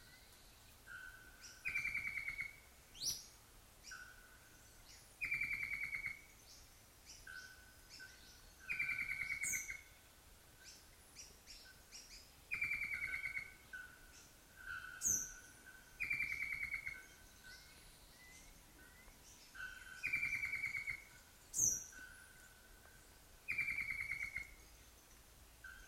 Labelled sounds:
Speckle-breasted Antpitta (Cryptopezus nattereri)
- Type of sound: call